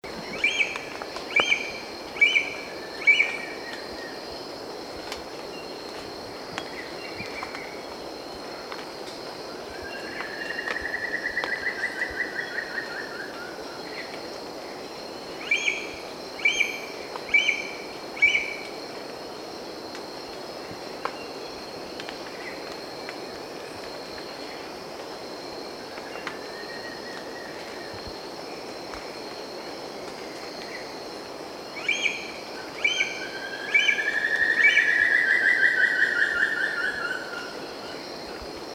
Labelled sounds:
Uniform Woodcreeper (Hylexetastes uniformis)
- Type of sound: song
- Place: Novo Progresso, State of Pará, Brazil
- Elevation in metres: 260
- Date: 2019-06-18 06:30